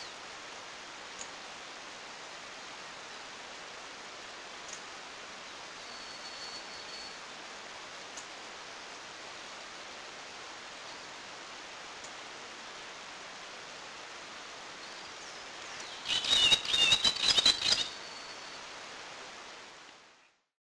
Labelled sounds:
Scarlet-bellied Mountain Tanager (Anisognathus igniventris)